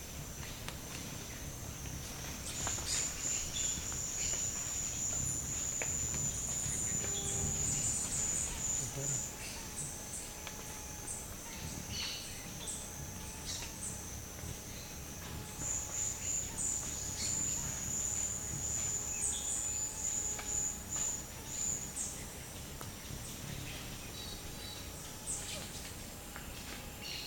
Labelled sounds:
Short-billed Honeycreeper (Cyanerpes nitidus)